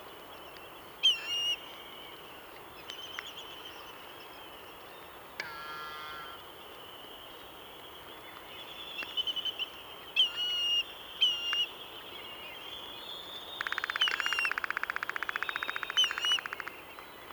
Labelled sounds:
Bristle-thighed Curlew (Numenius tahitiensis)
- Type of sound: call